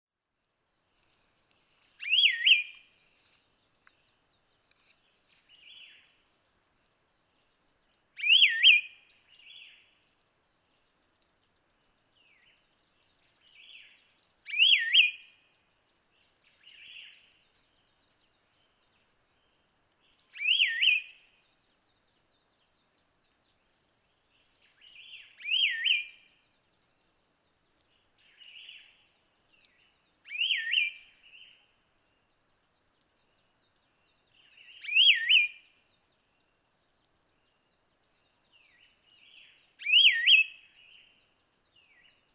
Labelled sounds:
Variegated Laughingthrush (Trochalopteron variegatum)
- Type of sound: song
- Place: Sau Kharak, Uttarakhand, India
- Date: 2019-04-21 14:32